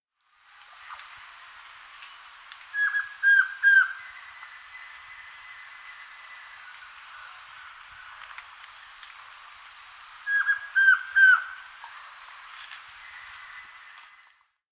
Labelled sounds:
Collared Trogon (Trogon collaris)
- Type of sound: song
- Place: Amazon Manu Lodge, Madre de Dios, Peru
- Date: 2009-07-23 07:00
- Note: ID certainty 100%. (Archiv. tape 543 side A track 96 seq. A)